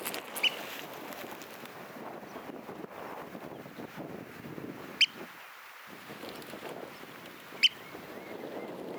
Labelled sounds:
Eurasian Oystercatcher (Haematopus ostralegus)
- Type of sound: flight call
- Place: Holme Dunes, Norfolk, United Kingdom
- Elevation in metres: 0
- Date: 2020-05-16 11:59